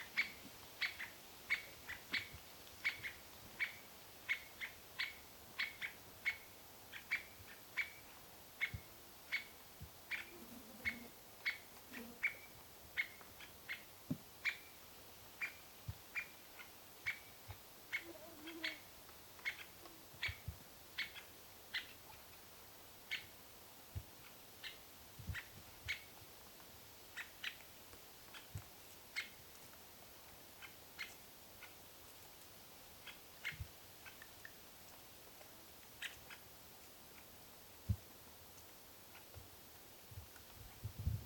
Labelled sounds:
Eurasian Three-toed Woodpecker (Picoides tridactylus)
- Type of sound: call